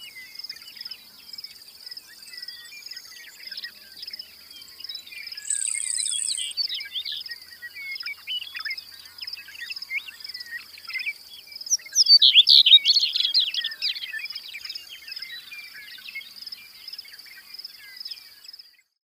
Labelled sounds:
Chestnut-collared Longspur (Calcarius ornatus)